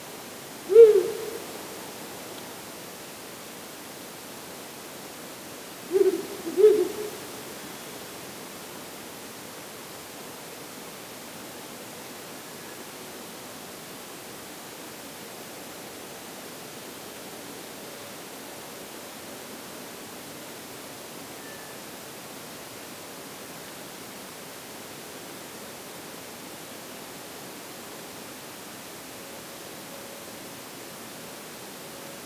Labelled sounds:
Ural Owl (Strix uralensis)
- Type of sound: duet